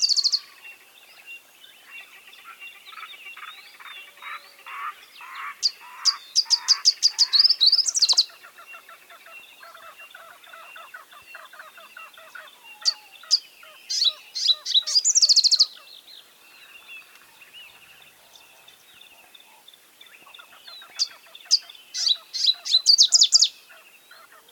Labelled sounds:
White-bellied Sunbird (Cinnyris talatala)
- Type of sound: song